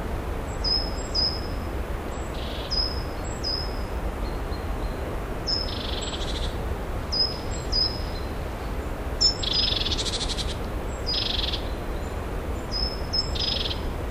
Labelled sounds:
Great Tit (Parus major)